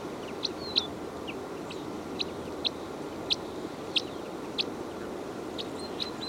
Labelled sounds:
Red Crossbill (Loxia curvirostra)
- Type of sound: flight call
- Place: Carolles, Manche, Normandie, France
- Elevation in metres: 50
- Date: 2021-10-24 10:00